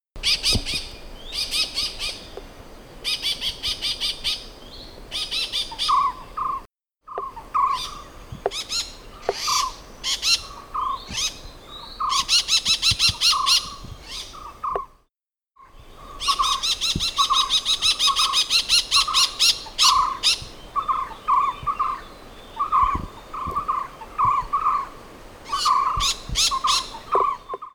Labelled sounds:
Blue-winged Parakeet (Psittacula columboides)
- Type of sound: call, flight call
- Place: Parison's tea estate, Thalapuzha 44, India
- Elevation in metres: 750
- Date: 2023-03-11 18:00
- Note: Two parakeets on a large tree. At first, flight call of one individual can be heard